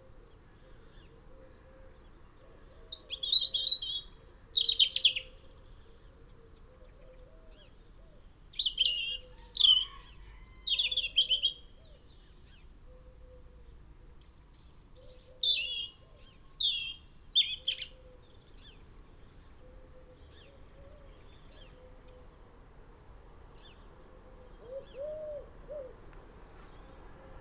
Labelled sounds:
European Robin (Erithacus rubecula)
- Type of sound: song